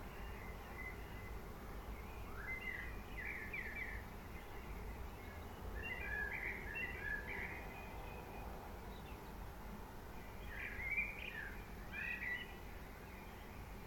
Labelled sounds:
Common Blackbird (Turdus merula)
- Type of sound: song